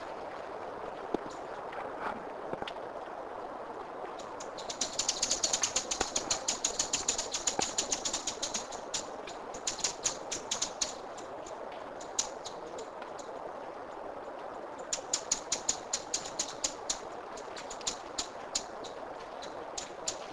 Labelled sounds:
Black-crested Warbler (Myiothlypis nigrocristata)
- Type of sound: song
- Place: La Mucuy, Sierra Nevada NP, Merida, Venezuela
- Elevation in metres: 2100